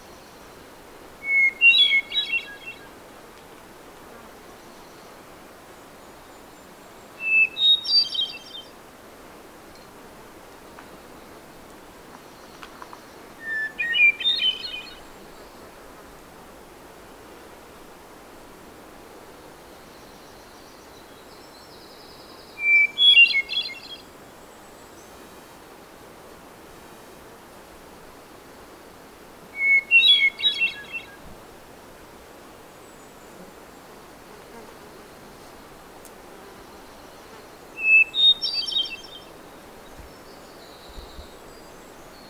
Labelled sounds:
Hermit Thrush (Catharus guttatus)
- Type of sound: song